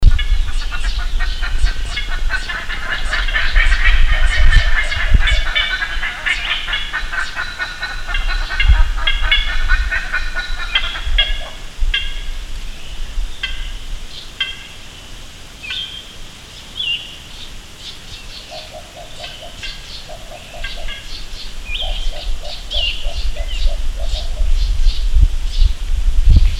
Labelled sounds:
Black-faced Ibis (Theristicus melanopis)
- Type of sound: call, song
- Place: San Carlos de Bariloche, Bariloche, Río Negro, Argentina
- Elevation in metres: 800
- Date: 2004-12-25 11:00